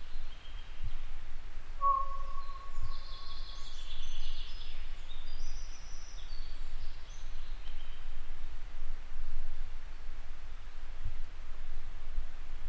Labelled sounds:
Northern Raven (Corvus corax)
- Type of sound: call